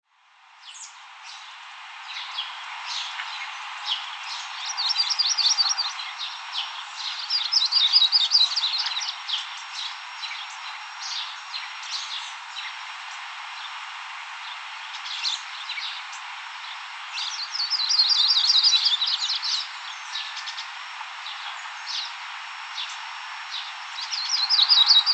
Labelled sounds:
Myrtle Warbler (Setophaga coronata)
- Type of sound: call, song
- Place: Sidney, Capital, British Columbia, Canada
- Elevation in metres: 10
- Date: 2015-04-26 09:30
- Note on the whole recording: Several migrant birds in a group